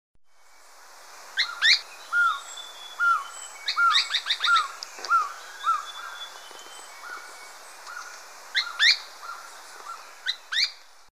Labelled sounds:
Azara's Spinetail (Synallaxis azarae)
- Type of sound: song
- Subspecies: media
- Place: Pichincha: Tandayapa ridge 3 km SSW Tandayapa, Ecuador
- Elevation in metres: 2250